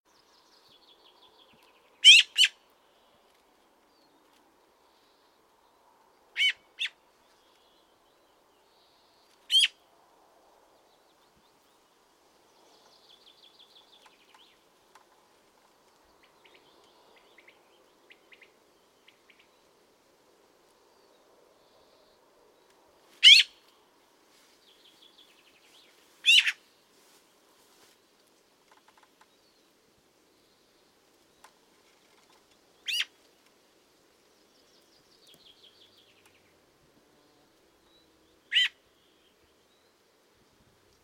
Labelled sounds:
Eurasian Magpie (Pica pica)
- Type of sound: begging call, call
- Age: juvenile, nestling
- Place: Skjellbreid, Lierne, Trøndelag, Norway
- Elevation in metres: 360
- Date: 2020-07-03 17:50
- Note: Nesting place